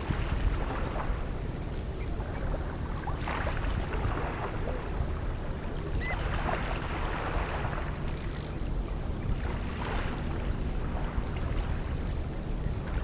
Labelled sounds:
Eurasian Oystercatcher (Haematopus ostralegus)
- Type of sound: call